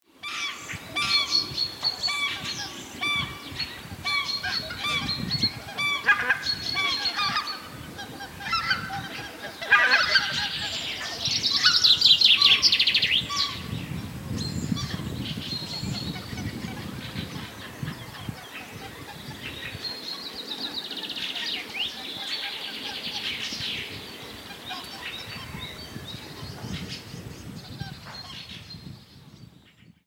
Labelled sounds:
Greater White-fronted Goose (Anser albifrons)
- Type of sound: call
- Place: Haeska, Matsalu National Park, Estonia
- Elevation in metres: 10
- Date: 2016-04-15 19:23